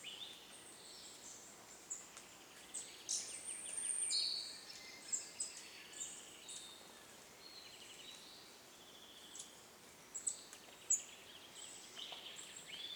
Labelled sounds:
Red-breasted Flycatcher (Ficedula parva)
- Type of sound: call